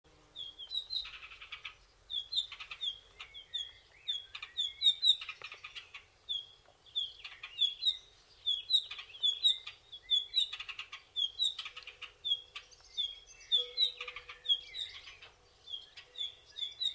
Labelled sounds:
Blue Rock Thrush (Monticola solitarius)
- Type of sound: alarm call
- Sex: female, male
- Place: linares de la sierra, huelva, andalucía, Spain
- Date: 2017-05-01
- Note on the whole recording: Pareja anidando en un pequeño pueblo entre bosques